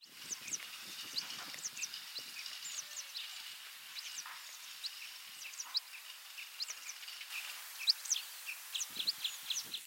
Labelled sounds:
Eastern Yellow Wagtail (Motacilla tschutschensis)
- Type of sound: song
- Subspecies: plexa
- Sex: male
- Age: adult
- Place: Taymylyr, Bulunsky District, Sakha Republic, Russian Federation
- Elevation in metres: 20
- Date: 2016-07-13 03:50
- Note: Male with weak supercilium